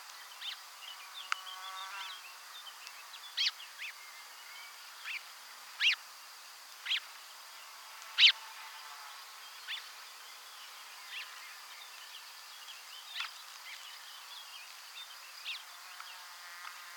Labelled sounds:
Rock Sparrow (Petronia petronia)
- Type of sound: flight call
- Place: Albussac, Corrèze, Nouvelle-Aquitaine, France
- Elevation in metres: 500
- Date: 2021-04-23 10:23